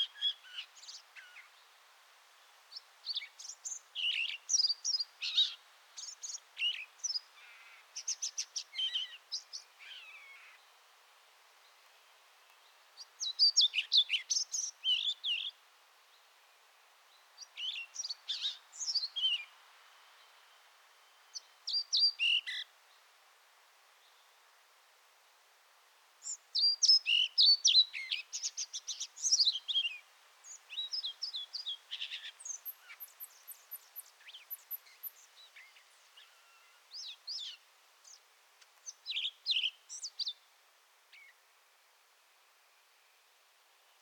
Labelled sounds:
European Pied Flycatcher (Ficedula hypoleuca)
- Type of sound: song